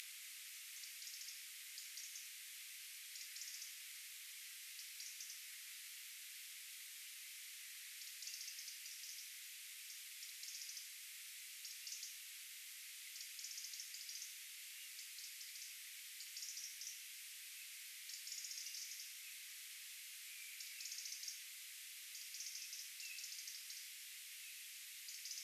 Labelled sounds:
European Robin (Erithacus rubecula)
- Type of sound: call
- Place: Stadtwald Augsburg, WEST OF LANGES GERÄUMT, Germany
- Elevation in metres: 500
- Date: 2015-08-13 05:30